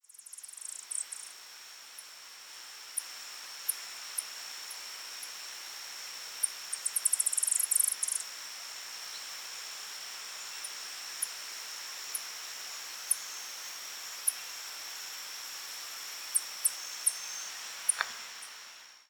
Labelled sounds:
Speckled Tanager (Ixothraupis guttata)
- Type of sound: song
- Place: Antioquia, Municipio de Yarumal, Vereda Corcovado, carretera entre el Alto de Ventanas y el Cedro, Finca Villa Nueva., Colombia
- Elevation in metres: 2100
- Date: 2013-05-24 12:50